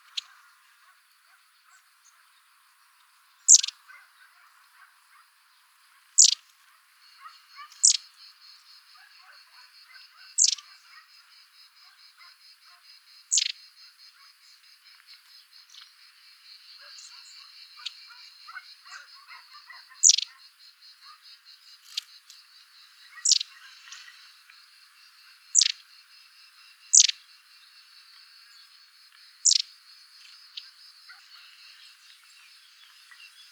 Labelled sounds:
Long-tailed Tit (Aegithalos caudatus)
- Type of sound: call